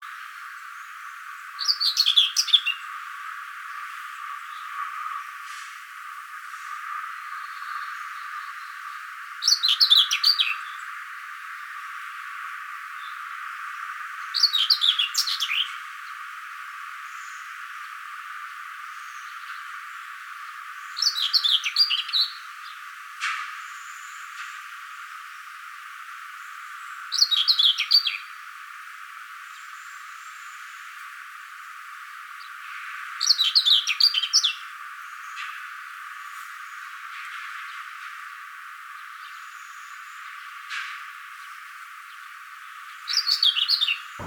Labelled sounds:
Common Whitethroat (Curruca communis)
- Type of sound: song
- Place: Cheboksary, gorod Cheboksary, Республика Чувашская - Чувашия, Russian Federation
- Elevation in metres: 190
- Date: 2014-06-10 09:30